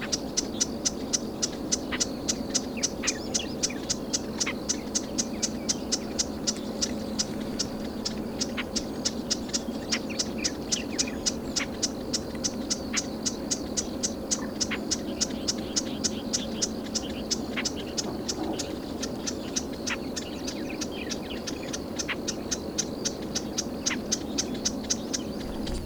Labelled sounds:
Black-browed Reed Warbler (Acrocephalus bistrigiceps)
- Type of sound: call